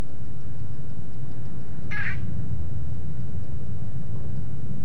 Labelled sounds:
Grey Heron (Ardea cinerea)
- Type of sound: nocturnal flight call
- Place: Carne, Wexford, County Wexford, Ireland
- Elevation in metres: 0
- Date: 2022-11-21 02:30